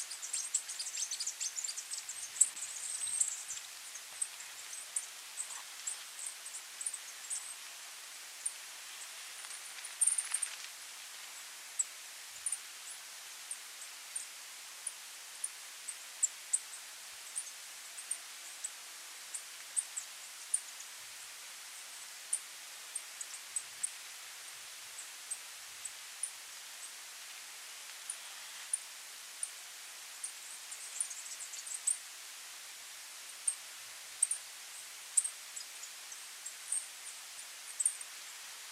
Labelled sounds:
White-browed Conebill (Conirostrum ferrugineiventre)